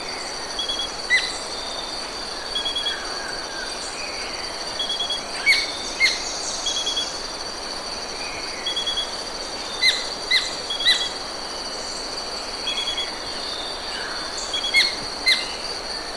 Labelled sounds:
Black-billed Treehunter (Thripadectes melanorhynchus)
- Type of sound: song
- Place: Sumaco road, Napo, Ecuador
- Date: 2006-02-15 07:00
- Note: ID certainty 100%. (Archiv. tape 191 side B track 48 seq. A)